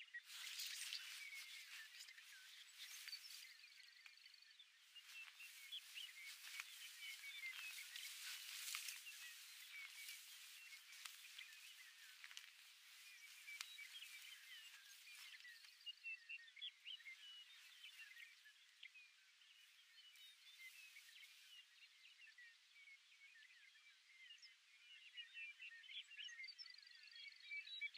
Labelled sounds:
Baird's Sparrow (Centronyx bairdii)
- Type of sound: song